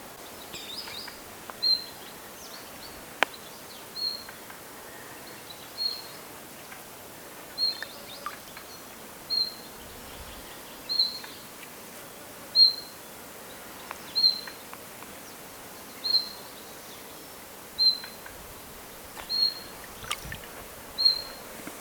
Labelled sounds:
Thrush Nightingale (Luscinia luscinia)
- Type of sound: call